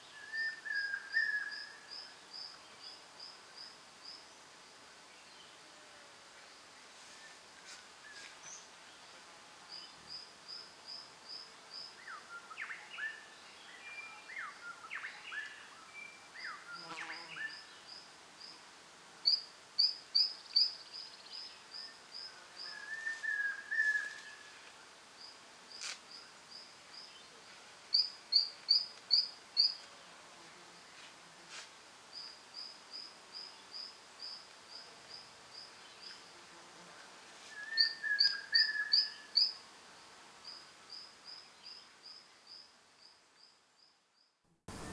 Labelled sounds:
Chestnut-crowned Antpitta (Grallaria ruficapilla)
- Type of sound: song